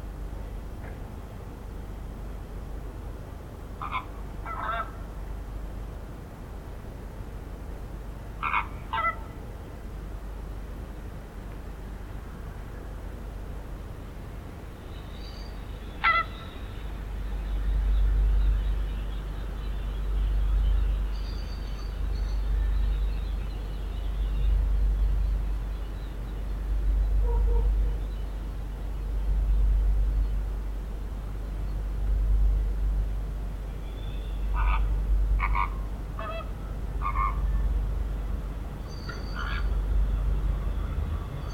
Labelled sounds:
Greater Flamingo (Phoenicopterus roseus)
- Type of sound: nocturnal flight call